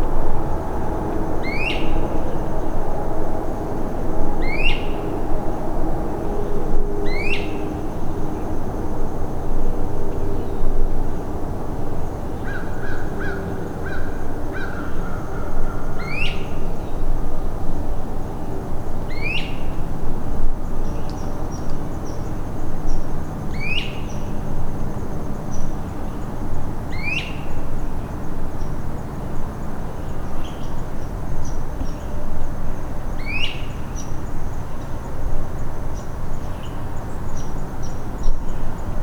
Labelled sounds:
Great Crested Flycatcher (Myiarchus crinitus)
- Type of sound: call